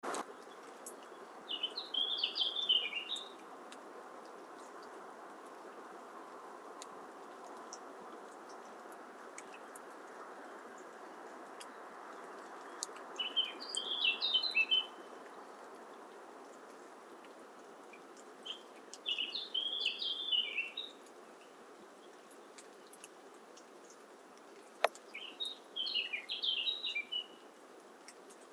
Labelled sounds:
Eurasian Blackcap (Sylvia atricapilla)
- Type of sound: song
- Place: Augsburg, Siebentischwald, east of past Behringer Hof, Germany
- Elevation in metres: 500
- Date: 2017-07-23 05:30